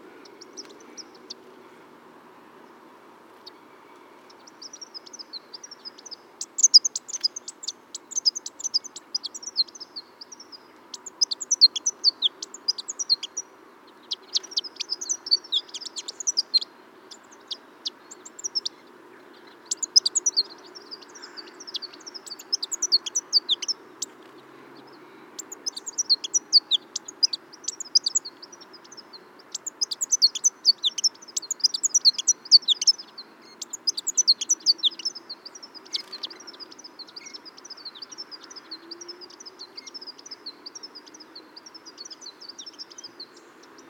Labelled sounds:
Yellow-rumped Thornbill (Acanthiza chrysorrhoa)
- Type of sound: Call